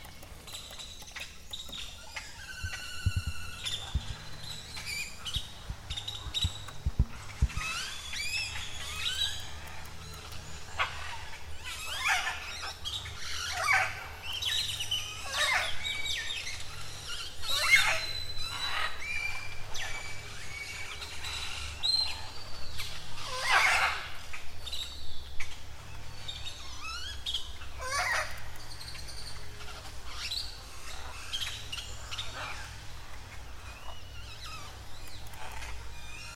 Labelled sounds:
Great-tailed Grackle (Quiscalus mexicanus)
- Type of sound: call